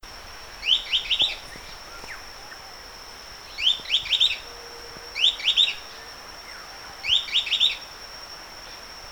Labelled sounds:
Sooty-headed Tyrannulet (Phyllomyias griseiceps)
- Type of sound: song
- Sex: male
- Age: adult
- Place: Finca la Magnolia, El Toumo, Ibagué, Tolima, Colombia
- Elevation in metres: 1000
- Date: 2019-10-26 07:30